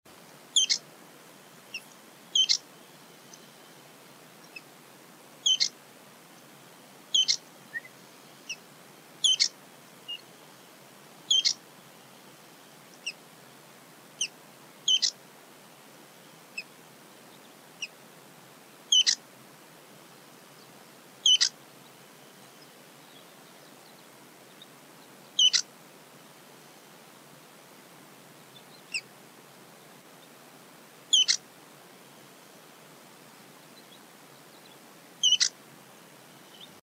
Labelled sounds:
Grey-backed Tachuri (Polystictus superciliaris)
- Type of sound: call
- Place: Parque Nacional Serra da Canastra, São Roque de Minas, MG, Brazil
- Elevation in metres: 1400
- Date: 2013-08-28 06:30